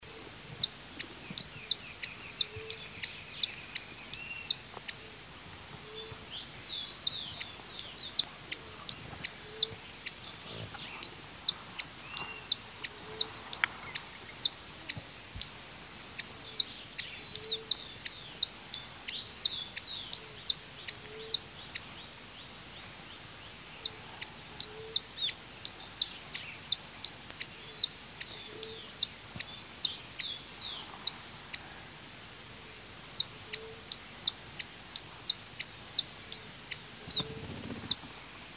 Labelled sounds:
White-vented Violetear (Colibri serrirostris)
- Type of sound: song
- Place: Salta: Gallinato, 1370 m, Argentina
- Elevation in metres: 1400
- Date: 2015-10-31 07:01